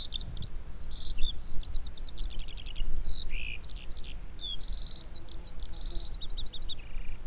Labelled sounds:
Eurasian Skylark (Alauda arvensis)
- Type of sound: song
- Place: Brandenburg (near Zehdenick), Brandenburg, Germany
- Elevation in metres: 50
- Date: 2017-03-26 16:30